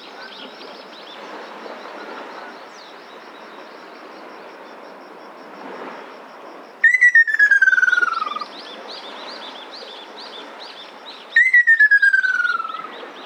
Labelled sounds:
Ruddy Kingfisher (Halcyon coromanda)
- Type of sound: song